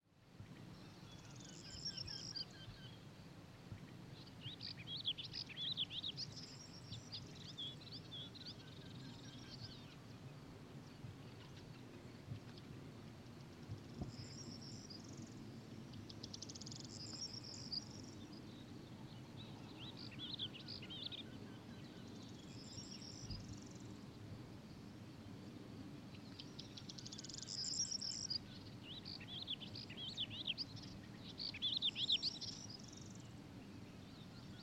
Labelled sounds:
Eurasian Wryneck (Jynx torquilla)
- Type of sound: song
- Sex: female, male
- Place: Monte da Pedra, Crato, Portalegre, Portugal
- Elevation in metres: 240
- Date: 2021-05-08 08:00